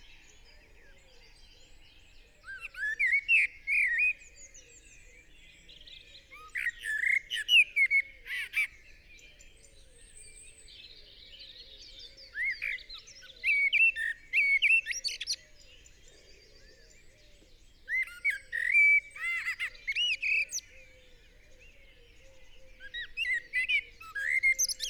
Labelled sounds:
Common Blackbird (Turdus merula)
- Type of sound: song